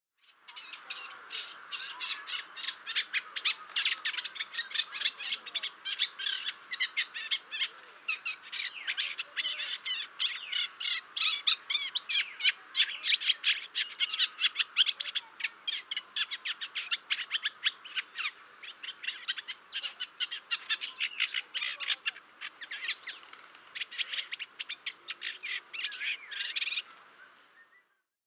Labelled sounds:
Eurasian Reed Warbler (Acrocephalus scirpaceus)
- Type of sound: song
- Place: Lake Awassa, Ethiopia
- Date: 2015-12-17 9:00